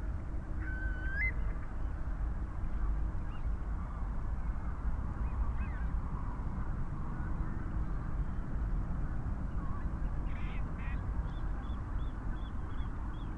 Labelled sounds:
Pink-footed Goose (Anser brachyrhynchus)